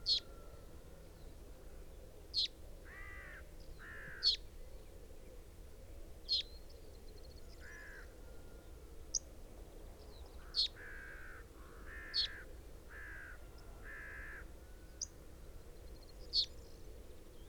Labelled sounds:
Corn Bunting (Emberiza calandra)
- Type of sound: call